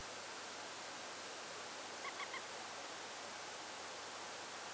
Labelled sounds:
Common Moorhen (Gallinula chloropus)
- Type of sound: nocturnal flight call
- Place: Solsonès (near Solsona), Lleida, Catalunya, Spain
- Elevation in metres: 700
- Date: 2020-10-01 00:00